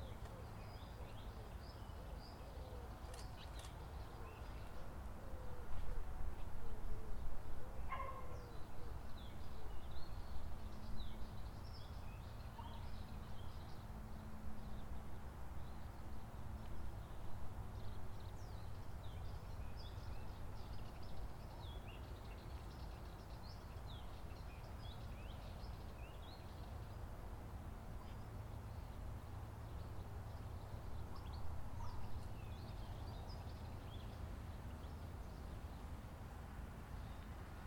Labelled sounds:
Sardinian Warbler (Curruca melanocephala)
- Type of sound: song